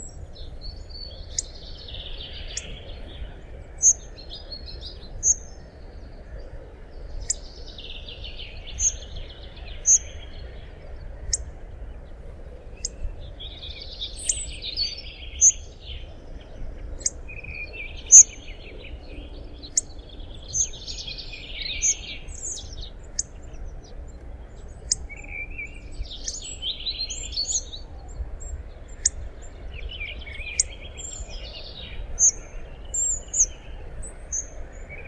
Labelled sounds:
Hawfinch (Coccothraustes coccothraustes)
- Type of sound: call